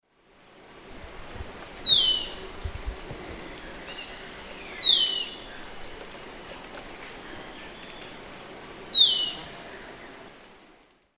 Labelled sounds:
Golden-faced Tyrannulet (Zimmerius chrysops)
- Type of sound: call
- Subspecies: chrysops
- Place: Napo: km 11.6 Narupa-Loreto road, Ecuador
- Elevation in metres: 1275